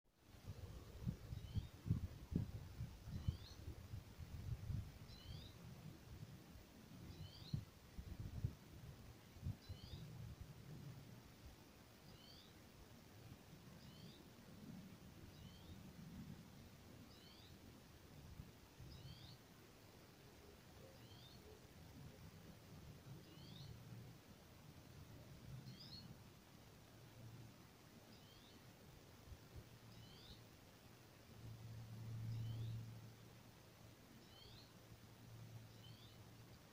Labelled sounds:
Common Redpoll (Acanthis flammea)
- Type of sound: call
- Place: Anchorage, Anchorage, Alaska, United States
- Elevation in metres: 20
- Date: 2017-08-13 16:00